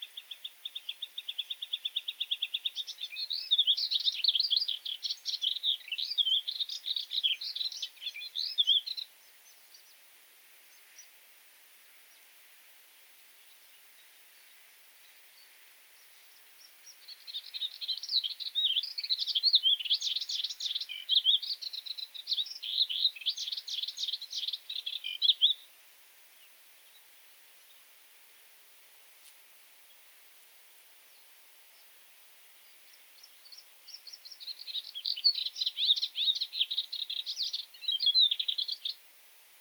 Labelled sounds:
Melodious Warbler (Hippolais polyglotta)
- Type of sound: song